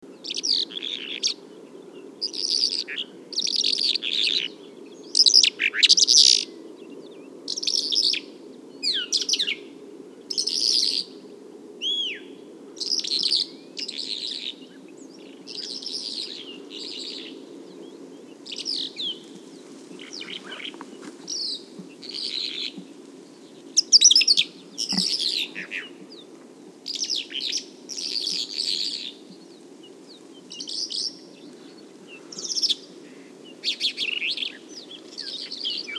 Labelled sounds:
Bimaculated Lark (Melanocorypha bimaculata)
- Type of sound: song
- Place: Yeşilce, Şehitkamil, Gaziantep, Turkey
- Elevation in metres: 1100
- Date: 2000-05-06 08:00